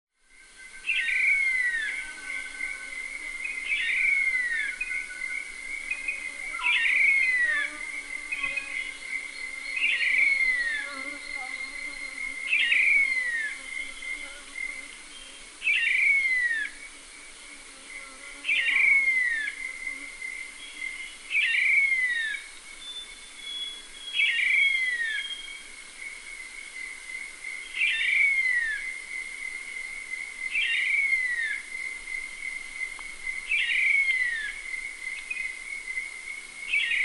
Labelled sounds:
Honeyguide Greenbul (Baeopogon indicator)
- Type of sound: call
- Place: Atewa Range, Sagyimase, Ghana
- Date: 2022-03-11 12:30